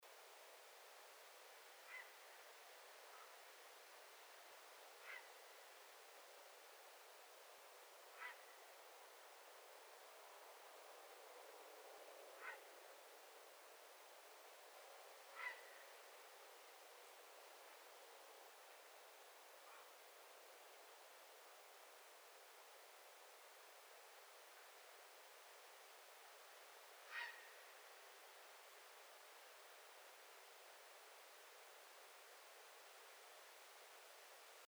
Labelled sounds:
Grey Heron (Ardea cinerea)
- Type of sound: call, flight call
- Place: Mortel, Mook en Middelaar, Limburg, Netherlands
- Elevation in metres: 10
- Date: 2017-09-27 01:20
- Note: Nocturnal migration count